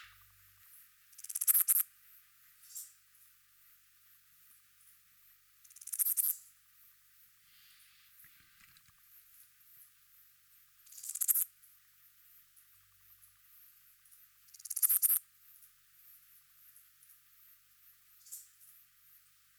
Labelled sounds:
Zapatero's Saddle Bush-cricket (Albarracinia zapaterii)
- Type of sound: calling song
- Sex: male
- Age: adult
- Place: Teruel, above Villaroya de los Pinares, Spain
- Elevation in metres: 1300
- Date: 1980-09-19
- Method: studio recording
- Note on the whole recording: Filename: edza8031.wav; tape no.: U21/80g